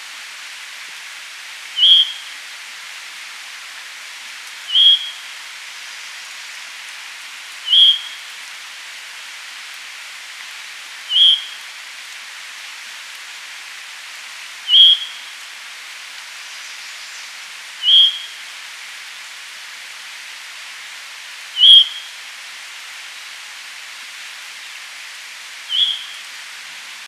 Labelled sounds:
Veery (Catharus fuscescens)
- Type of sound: call